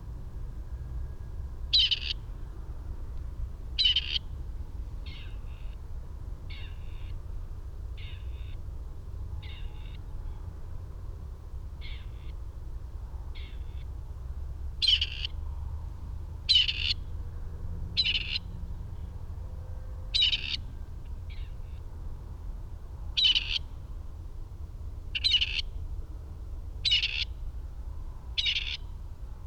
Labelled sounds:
Grey Partridge (Perdix perdix)
- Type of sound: call